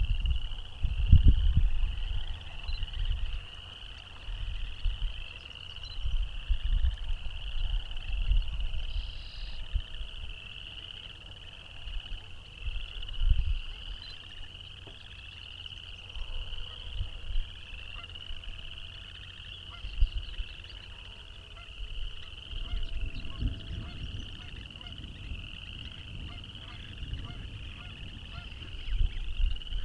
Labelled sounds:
Sanderling (Calidris alba)
- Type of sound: call